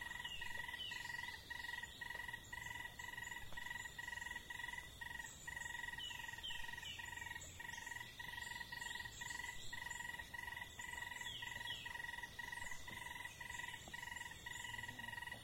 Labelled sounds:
Tatama Tapaculo (Scytalopus alvarezlopezi)
- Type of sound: song